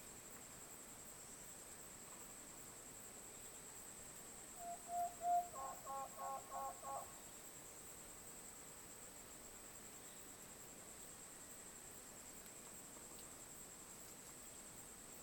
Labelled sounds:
Thrush-like Antpitta (Myrmothera campanisona)
- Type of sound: song